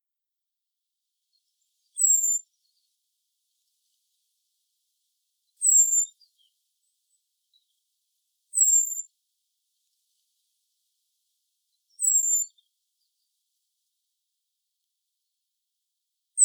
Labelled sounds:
Common Blackbird (Turdus merula)
- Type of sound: call
- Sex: male
- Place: Essen-Werden, Ruhrgebiet, Nordrhein-Westfalen, Germany
- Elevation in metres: 90
- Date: 2016-02-06 06:57